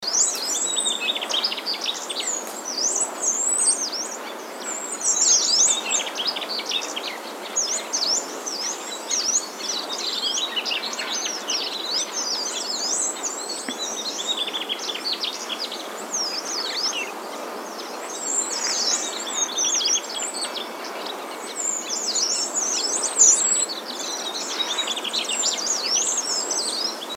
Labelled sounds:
Yellow-browed Warbler (Phylloscopus inornatus)
- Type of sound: song
- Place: Yangkou "Magic Woods", Nantong Shi, Jiangsu Sheng, China
- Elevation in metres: 0
- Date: 2016-05-05 14:17